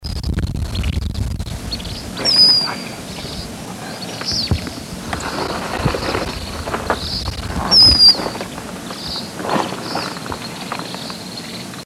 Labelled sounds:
Band-winged Nightjar (Systellura longirostris)
- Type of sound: flight song
- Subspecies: ruficervix
- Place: Pichincha: 1.5 km NW Papallacta Pass, Ecuador
- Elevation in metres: 3900
- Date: 1999-10-11 5:40